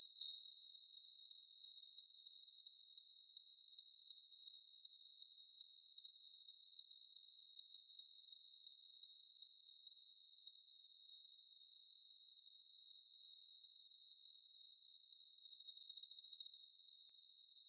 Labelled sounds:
Anna's Hummingbird (Calypte anna)
- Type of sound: call
- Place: The University of British Columbia (near Vancouver), Greater Vancouver, British Columbia, Canada
- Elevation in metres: 90
- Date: 2014-01-28 15:00
- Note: Two birds hopping around in the centre of a bush growing in planted shrubbery, underneath a hummingbird feeder. Only one bird was calling